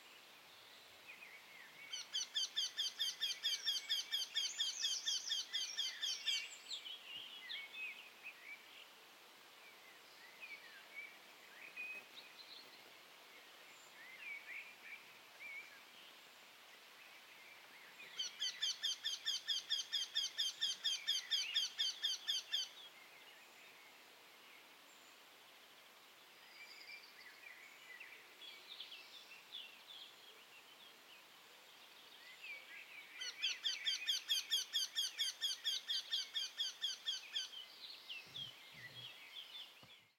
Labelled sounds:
Eurasian Wryneck (Jynx torquilla)
- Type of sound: song